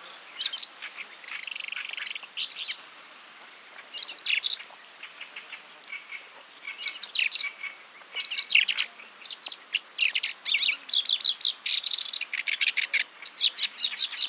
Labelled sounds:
Paddyfield Warbler (Acrocephalus agricola)
- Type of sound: song